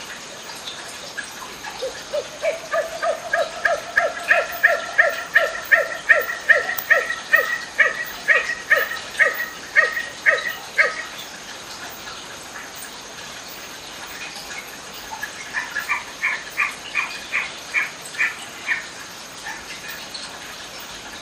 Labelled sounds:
Striped Owl (Asio clamator)
- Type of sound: call, song
- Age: adult
- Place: Reserva do Setor Sítio de Recreio Caraíbas-Goiânia, Goiás, Brazil
- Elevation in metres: 750
- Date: 2020-02-16 19:32
- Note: Essa ave tem pousado todos os dias no pé de embauba no meu jardim. Sempre canta, mas nem sempre ouço pois estou dentro de casa. Há mais de uma semana tenho colocado o gravador no período de 19:00 horas até 21:00 para gravar na esperança de conseguir um bom canto. Nesse domingo ela quase cantou no microfone embutido do gravador...rsrs. Eis o resultado